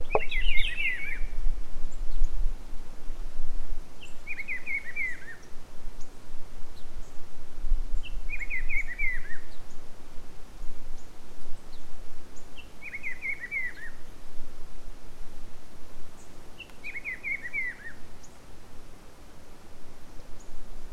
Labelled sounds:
Black-billed Peppershrike (Cyclarhis nigrirostris)
- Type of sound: song, antifonal duetting
- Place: AICA La Patasola, Vereda Boquía, Salento, Quindio, Colombia
- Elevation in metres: 2300
- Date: 2012-07-22 13:00